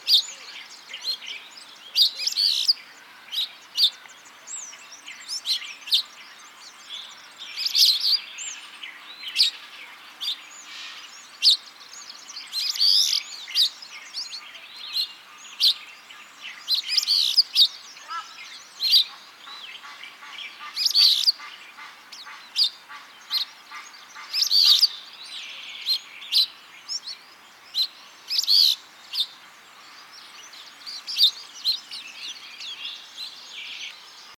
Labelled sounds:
Brimstone Canary (Crithagra sulphurata)